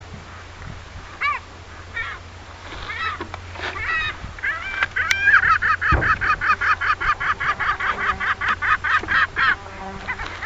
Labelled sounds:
Caspian Gull (Larus cachinnans)
- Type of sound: call, song
- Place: Vasilsursk, Russian Federation
- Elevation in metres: 63
- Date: 2012-07-13
- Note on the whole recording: Cries a duet, alarm calls and a song of 3 pairs near the nest with large chicks. The island on the Volga River 12 km wide